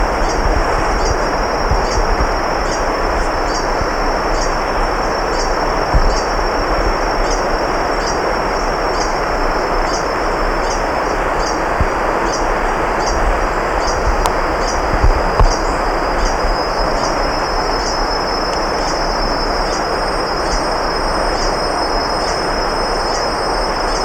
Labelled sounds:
Green Hermit (Phaethornis guy)
- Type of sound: song
- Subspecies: apicalis
- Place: Parque Nacional Podocarpus, sector Rio Bombuscaro, Zamora-Chinchipe, Ecuador
- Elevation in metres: 1000
- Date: 1996-11-13
- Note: Rushing river in background